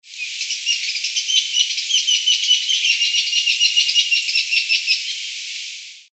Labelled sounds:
Des Murs's Wiretail (Sylviorthorhynchus desmurii)
- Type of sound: song
- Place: Argentina PN Lanin-Lago Quillen, Neuquen, Argentina
- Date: 2004-01-31